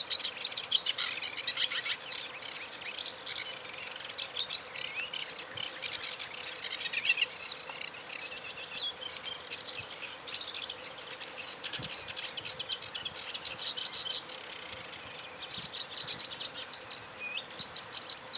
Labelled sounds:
Sedge Warbler (Acrocephalus schoenobaenus)
- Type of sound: song